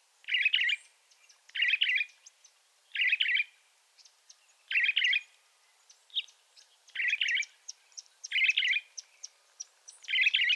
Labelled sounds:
Crissal Thrasher (Toxostoma crissale)
- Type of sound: call